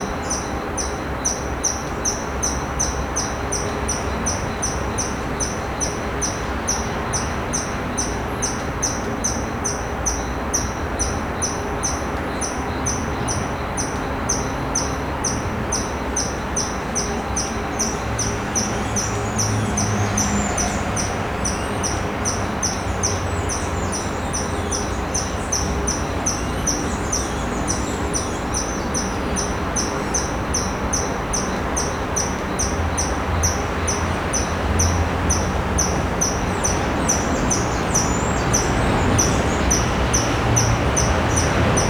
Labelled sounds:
Painted Tody-Flycatcher (Todirostrum pictum)
- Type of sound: song
- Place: Av. Bem-te-vi 02 (near Manaus), Manaus, Amazonas, Brazil
- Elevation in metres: 80
- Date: 2020-02-22 08:30